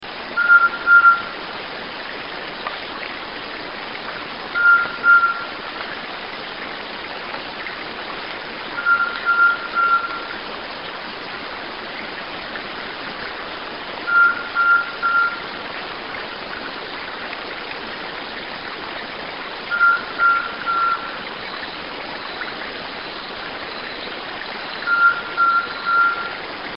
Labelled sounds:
East Brazilian Pygmy Owl (Glaucidium minutissimum)
- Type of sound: song
- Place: Bugerkopf, Parque Nacional da Serra do Itajaí, Blumenau, Santa Catarina, Brazil
- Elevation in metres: 400
- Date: 2006-04-08